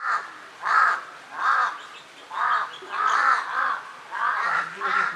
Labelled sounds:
Northern Raven (Corvus corax)
- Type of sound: call
- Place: Tangmarg Bus Stand (near Tangmarg), India
- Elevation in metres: 2200
- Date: 2018-10-27 09:37